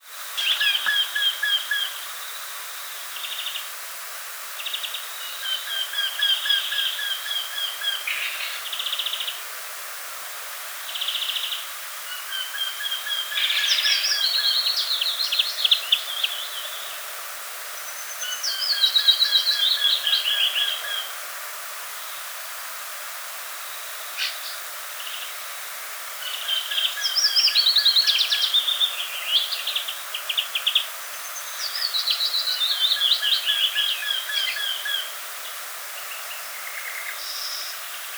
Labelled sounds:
Eurasian Wryneck (Jynx torquilla)
- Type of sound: song
- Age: adult
- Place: Bakkejord, Tromsø, Troms og Finnmark, Norway
- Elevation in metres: 10
- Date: 2023-05-29 15:00
- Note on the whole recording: Bird singing in mixed birch and spruce plantation. +9C and sunny weather after heavy rains